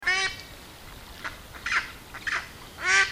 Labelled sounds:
Mallard (Anas platyrhynchos)
- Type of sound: call
- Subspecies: platyrhynchos
- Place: Le Teich, Gironde, Aquitaine, France
- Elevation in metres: 0
- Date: 2013-09-19 11:00
- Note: Several males and females foraging together in a shallow lagoon in a delta. Winter plumage. Aquatic vegetation. Disturbed by people walking on the track